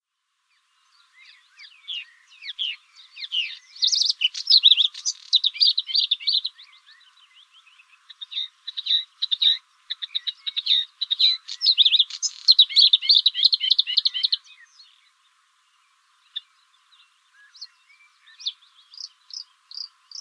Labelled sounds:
Bluethroat (Luscinia svecica)
- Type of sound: song
- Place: Fieler Moor-West, Dithmarschen, Schleswig-Holstein, Germany
- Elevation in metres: 0
- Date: 2013-04-18 06:01
- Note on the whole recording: Sound trapped in uncultivated meadows (former bogland) with ditches and some shrubs. The recorder was placed under a small willow bush accompanying a ditch. The bird sang from time to time in that shrub until 7:06. Long pauses omitted; some wind noise specially in the second halfpart. Note the Jay imitation at 2:13!